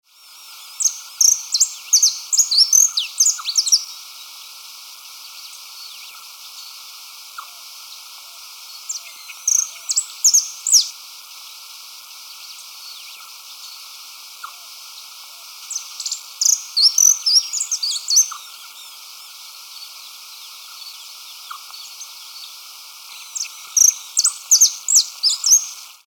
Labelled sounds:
Saffron Finch (Sicalis flaveola)
- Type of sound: song
- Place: Quilino, Cordoba, Argentina
- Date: 2003-02-20